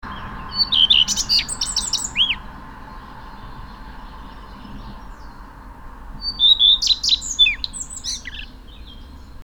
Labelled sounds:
Common Redstart (Phoenicurus phoenicurus)
- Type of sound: song
- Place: Saint-Bauzille-de-Putois, Hérault, Languedoc-Roussillon Midi-Pyrénées, France
- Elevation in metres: 140
- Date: 2016-05-08 09:30
- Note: Recorded with Tascam DR05 and amplified parabole Wildtronics, mono model Normaliszed with Audacity Habitat : trees along the road